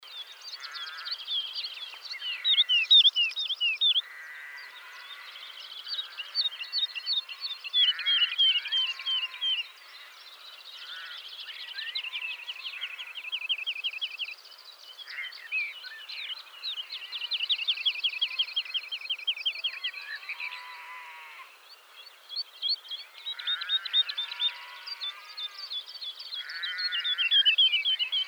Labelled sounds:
Woodlark (Lullula arborea)
- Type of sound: song
- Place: Nantoux, Côte-d'Or, Bourgogne-Franche-Comté, France
- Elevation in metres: 360
- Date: 2013-06-05 07:30